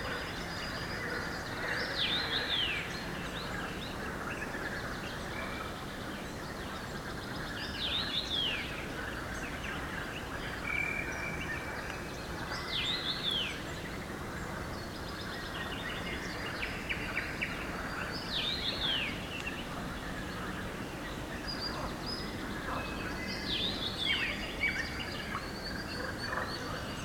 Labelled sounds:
Common Rosefinch (Carpodacus erythrinus)
- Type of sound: song